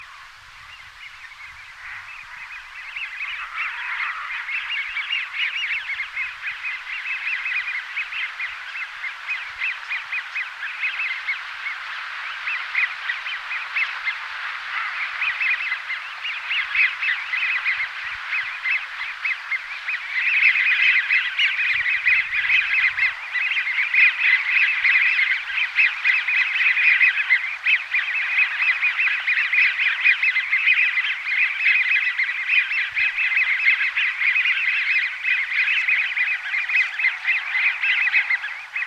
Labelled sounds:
American Wigeon (Mareca americana)
- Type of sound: call
- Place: Wilcox lake area, AZ, United States
- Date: 2007-02-18 16:20
- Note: ID certainty 100%. (Archiv. tape 500 side A track 380 seq. A)